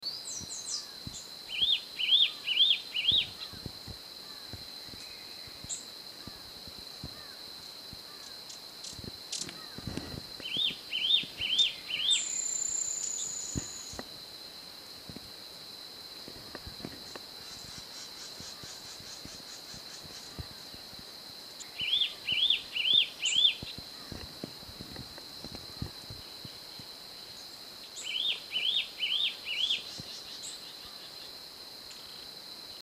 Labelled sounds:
Grey-eyed Greenlet (Hylophilus amaurocephalus)
- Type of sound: song
- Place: Viçosa, Minas Gerais, Brazil
- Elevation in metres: 800
- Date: 2013-07-14 08:00